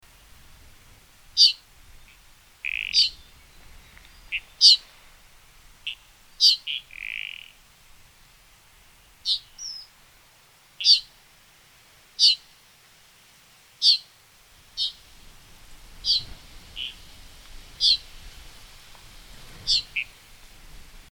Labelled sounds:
Montane Widowbird (Euplectes psammacromius)
- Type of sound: call
- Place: Chelinda camp area, Nyika NP, Rumphi, Northern Region, Malawi
- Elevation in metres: 2300
- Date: 2023-10-06